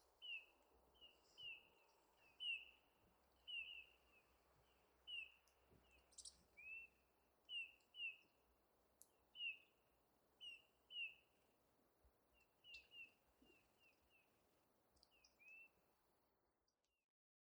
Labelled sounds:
Eurasian Bullfinch (Pyrrhula pyrrhula)
- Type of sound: call